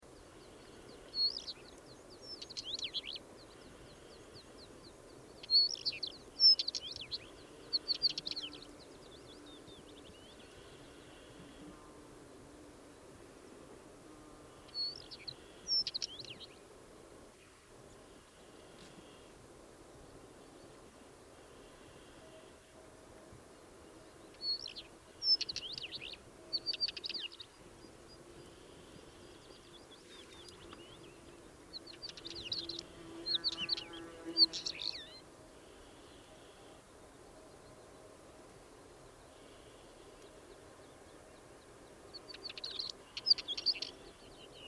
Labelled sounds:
Northern Wheatear (Oenanthe oenanthe)
- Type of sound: song
- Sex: male
- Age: adult
- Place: Folldal kommune, Innlandet, Norway
- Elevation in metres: 1000
- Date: 2021-06-08 11:01